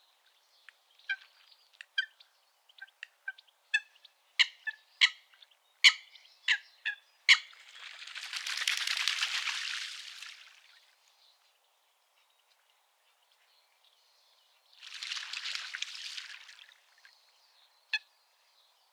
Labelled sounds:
Eurasian Coot (Fulica atra)